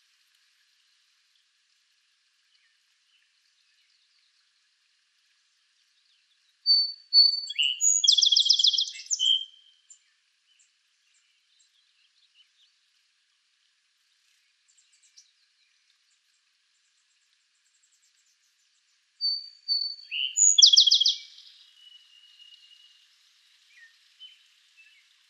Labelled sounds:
Song Sparrow (Melospiza melodia)
- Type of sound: song